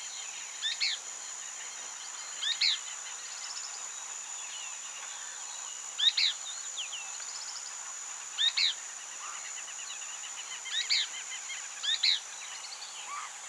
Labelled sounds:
Pale-breasted Spinetail (Synallaxis albescens)
- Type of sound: song